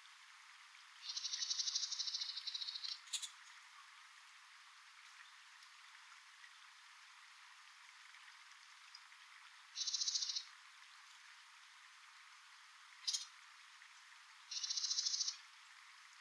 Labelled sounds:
Spotted Wren (Campylorhynchus gularis)
- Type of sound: call